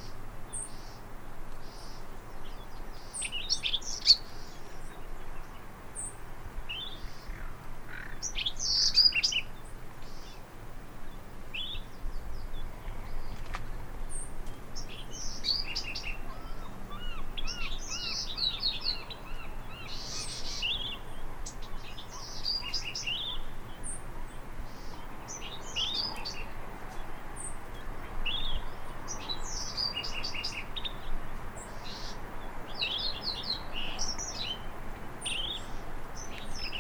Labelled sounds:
Bewick's Wren (Thryomanes bewickii)